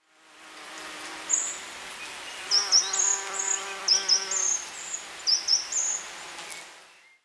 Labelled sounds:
Short-toed Treecreeper (Certhia brachydactyla)
- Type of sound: song
- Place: Sierra de las Nieves (near Ojén), Málaga, Andalusia, Spain
- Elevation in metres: 850
- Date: 2014-06-11 07:30
- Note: Atypical song phrase